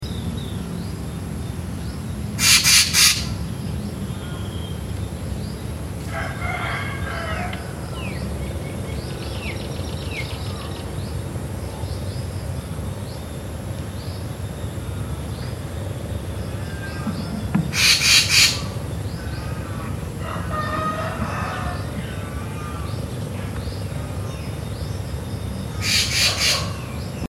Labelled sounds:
Racket-tailed Treepie (Crypsirina temia)
- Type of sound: call
- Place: Tambon Saphli, Amphoe Pathio, Chang Wat Chumphon, Thailand
- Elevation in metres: 10
- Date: 2016-08-30 08:00